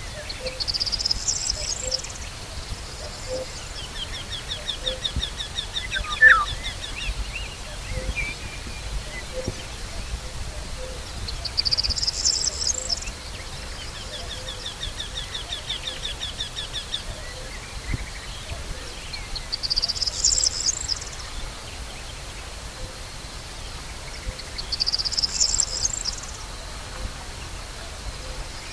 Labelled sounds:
Eurasian Wryneck (Jynx torquilla)
- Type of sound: song